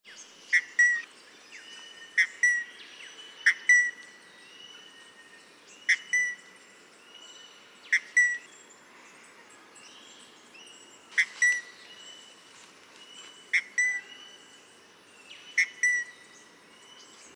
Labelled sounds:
Crimson Rosella (Platycercus elegans)
- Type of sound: call
- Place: Sherbrooke Forest, Belgrave, Victoria, Australia
- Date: 2012-01-01 08:36